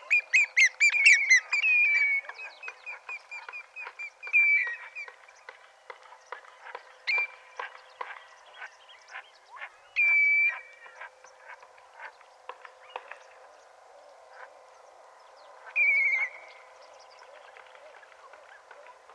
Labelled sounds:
Common Redshank (Tringa totanus)